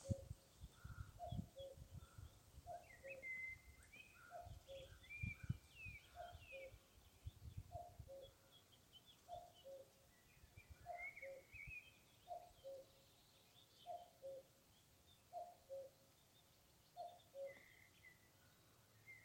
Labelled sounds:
Common Cuckoo (Cuculus canorus)
- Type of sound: song